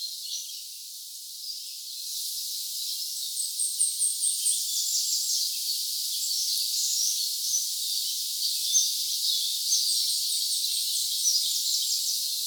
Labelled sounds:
Blackpoll Warbler (Setophaga striata)
- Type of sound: song
- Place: Sandy Hook, Monmouth Co., NJ, United States
- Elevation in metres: 0
- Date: 2017-05-19 09:00